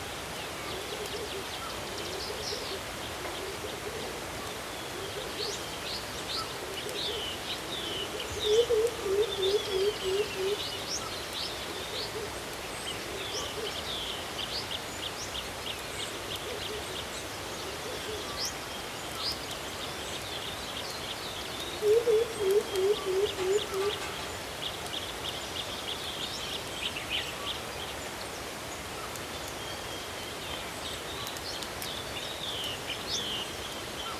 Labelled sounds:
Blue-headed Coucal (Centropus monachus)
- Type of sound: song